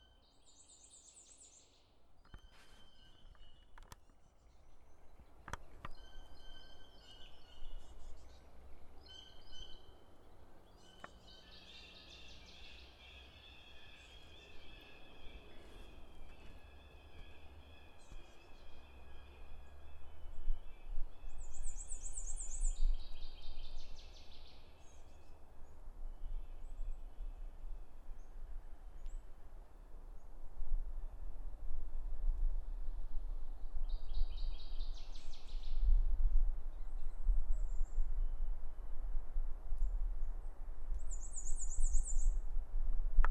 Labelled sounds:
Black-and-white Warbler (Mniotilta varia)
- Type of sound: song
- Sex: male
- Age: adult
- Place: Trent University Nature Areas (near Peterborough), Peterborough County, Ontario, Canada
- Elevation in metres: 220
- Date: 2020-05-04 08:30